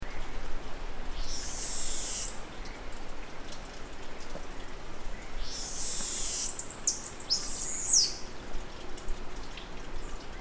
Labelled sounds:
Bananaquit (Coereba flaveola)
- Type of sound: song
- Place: Brittan trail, El Yunque National Forest, Río Grande, Puerto Rico
- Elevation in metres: 850
- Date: 2014-03-05 12:03
- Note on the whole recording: Primary song, for comparison with lower elevations and other locales. Habitat is dwarf montane forest with a strong emphasis on palms